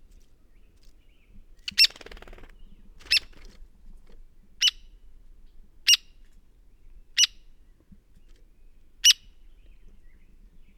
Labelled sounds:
Arizona Woodpecker (Leuconotopicus arizonae)
- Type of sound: call